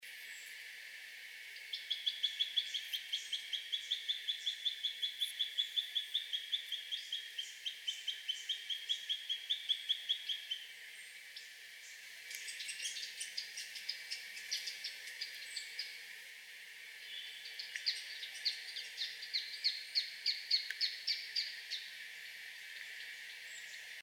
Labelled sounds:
White-throated Tyrannulet (Mecocerculus leucophrys)
- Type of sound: song
- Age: adult
- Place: Bogotá, Centro, Parque de la Independencia, Colombia
- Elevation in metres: 2622
- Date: 2020-05-10 06:00
- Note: Decreased noise. Diglossa humeralis Adult feeding child